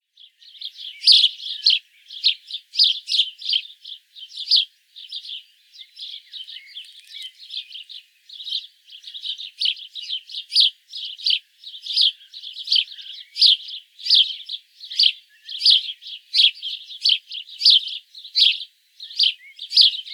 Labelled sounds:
House Sparrow (Passer domesticus)
- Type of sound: song
- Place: Ruesdorf-Sued, Heide, Dithmarschen, Schleswig-Holstein, Germany
- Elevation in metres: 4
- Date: 2012-05-01
- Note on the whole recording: in a thorn hedge near a farm